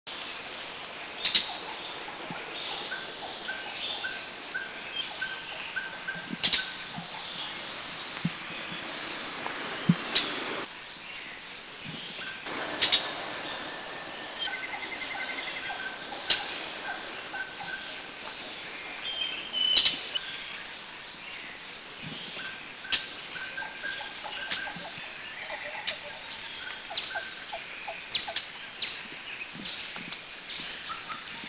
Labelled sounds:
Spectacled Spiderhunter (Arachnothera flavigaster)
- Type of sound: call
- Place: Trail to Krung Ching Waterfall, Khao Luang National Park, Thailand
- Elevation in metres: 300
- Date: 2009-12-28 11:00